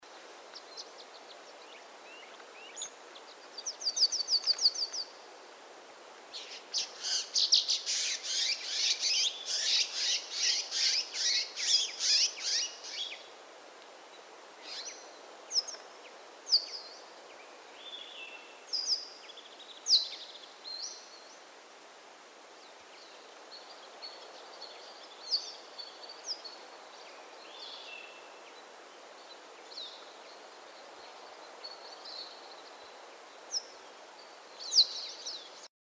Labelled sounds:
Violet-green Swallow (Tachycineta thalassina)
- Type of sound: call
- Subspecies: thalassina
- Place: La Corona Arriba, Sierra San Pedro Martir, Baja California, Mexico
- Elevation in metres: 2300
- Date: 2001-06-15 06:40
- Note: includes fuss calls; 1st recording of these birds of two